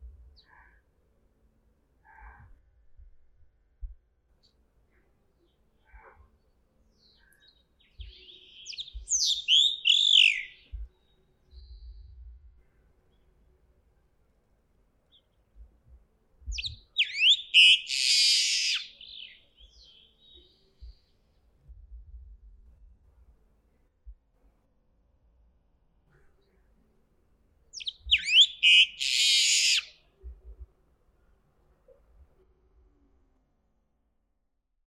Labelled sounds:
Long-tailed Meadowlark (Leistes loyca)
- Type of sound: song